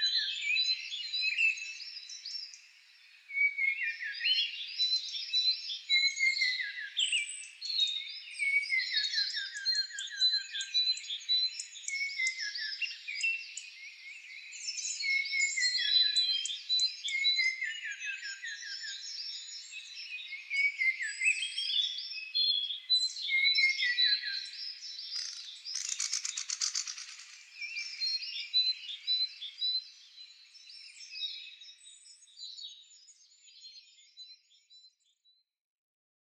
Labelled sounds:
Mistle Thrush (Turdus viscivorus)